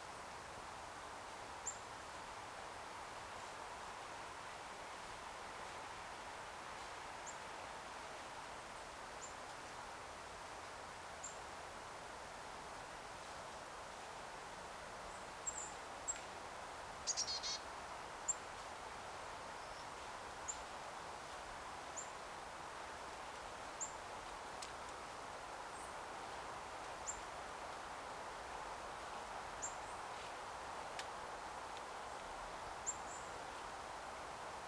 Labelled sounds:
Carolina Chickadee (Poecile carolinensis)
- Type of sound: call
- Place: Valley Forge National Historical Park, Montgomery County, Pennsylvania, United States
- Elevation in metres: 60
- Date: 2017-01-16 14:23